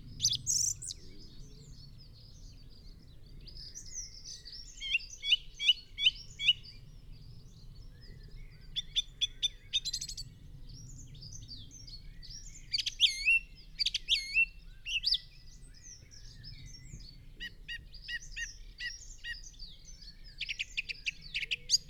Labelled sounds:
Song Thrush (Turdus philomelos)
- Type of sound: song